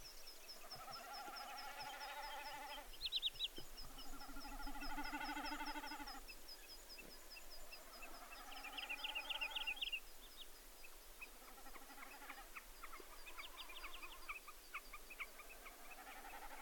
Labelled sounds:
Wood Sandpiper (Tringa glareola)
- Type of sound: flight call, song
- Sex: male
- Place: Lawki Swamp, Biebrzanski NP, Gmina Trzcianne (near Stójka), moniecki, podlaskie, Poland
- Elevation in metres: 100
- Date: 2019-04-28 13:20